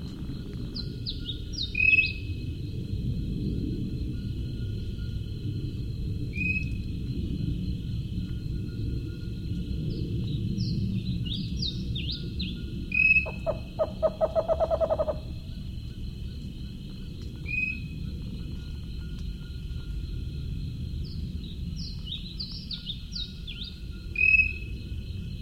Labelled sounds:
Balsas Screech Owl (Megascops seductus)
- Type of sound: song